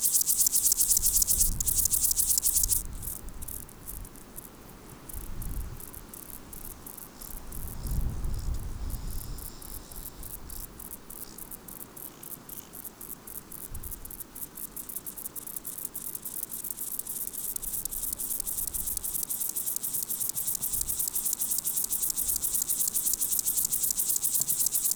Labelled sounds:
Chorthippus apricarius
- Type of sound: courtship song